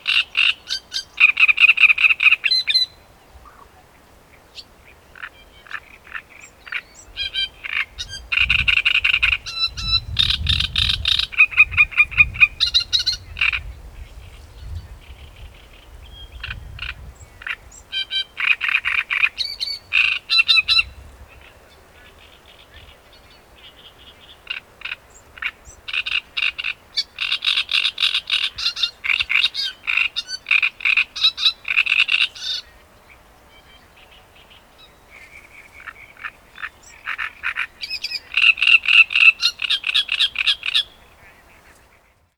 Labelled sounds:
Great Reed Warbler (Acrocephalus arundinaceus)
- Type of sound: song